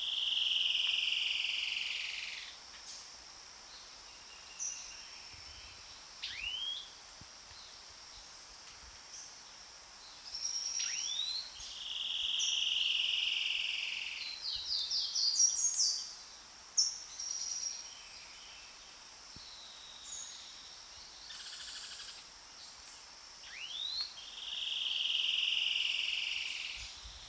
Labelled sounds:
Black-capped Foliage-gleaner (Philydor atricapillus)
- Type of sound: song